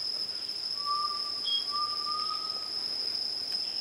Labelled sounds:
Undulated Tinamou (Crypturellus undulatus)
- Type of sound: song
- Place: Sinop, Cascalheiras - Mato Grosso, Brazil
- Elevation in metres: 340
- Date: 2022-09-22 6:59
- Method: in the hand